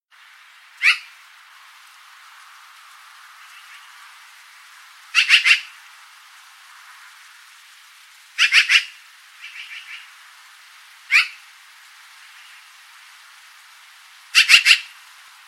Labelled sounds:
Black-billed Magpie (Pica hudsonia)
- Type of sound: alarm call, call
- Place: Teec Nos Pos Wash, Navajo Indian Reservation, Apache County, Arizona, United States
- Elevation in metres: 1500
- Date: 2015-11-13 15:00
- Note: Same birds as XC291049 and XC291050. Flock of at least eight birds in riparian wash dominated by Fremont cottonwoods (Populus fremontii) and Russian-olive (Elaeagnus angustifolia). Known breeding location and currently the only location known to be occupied by this species in Arizona following a rangewide decline following introduction of West Nile Virus over a decade ago (these magpies historically occurred regularly as far south as Chinle). Amplification, low and high pass filters used in Audacity